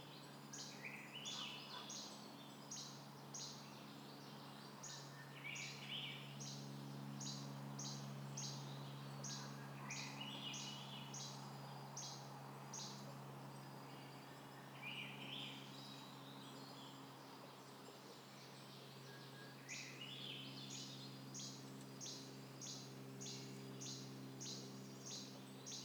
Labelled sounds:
Least Flycatcher (Empidonax minimus)
- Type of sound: song